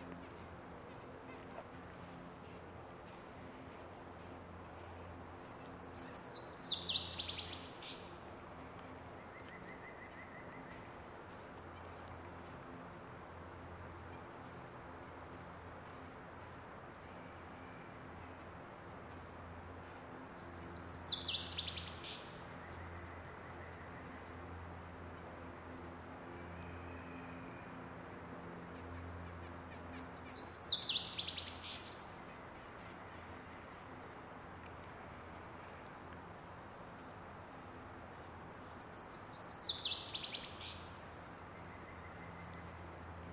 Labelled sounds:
Louisiana Waterthrush (Parkesia motacilla)
- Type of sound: song